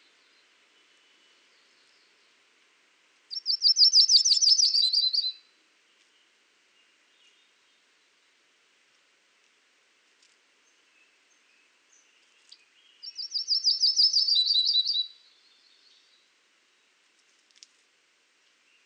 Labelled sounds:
Myrtle Warbler (Setophaga coronata)
- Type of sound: song